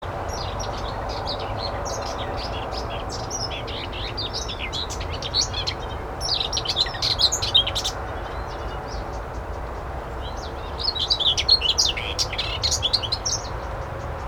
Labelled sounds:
Common Whitethroat (Curruca communis)
- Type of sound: song
- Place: Viktoriya, gorod Cheboksary, Chuvashia, Russian Federation
- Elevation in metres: 120
- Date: 2020-06-03 10:00